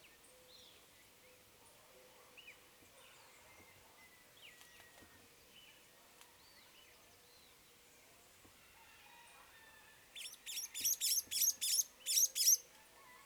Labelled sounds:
Lesser Antillean Bullfinch (Loxigilla noctis)
- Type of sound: song